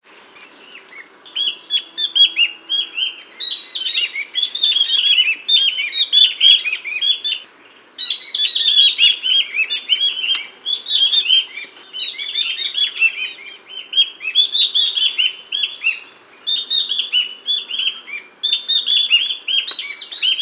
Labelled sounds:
Mountain Wren-Babbler (Gypsophila crassa)
- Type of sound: song
- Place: Mount Kinabalu, Sabah, Borneo, Malaysia
- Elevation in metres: 3600
- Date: 2014-01-05 09:22